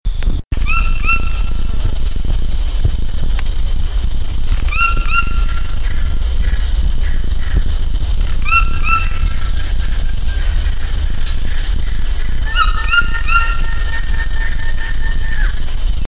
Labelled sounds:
White-throated Toucan (Ramphastos tucanus)
- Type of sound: song
- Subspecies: cuvieri
- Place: San Jose, Tarapoto-Yurimaguas, San Martin, Peru
- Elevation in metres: 500
- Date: 2005-09-23 9:00